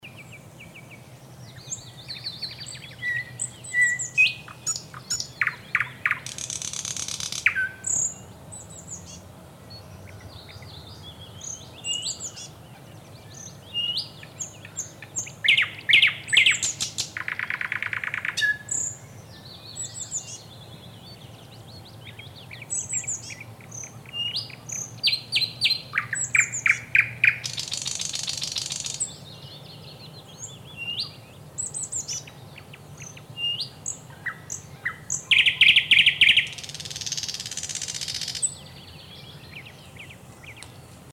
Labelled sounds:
Thrush Nightingale (Luscinia luscinia)
- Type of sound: song
- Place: Porsemosen, Denmark
- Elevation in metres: 10
- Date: 1982-05-14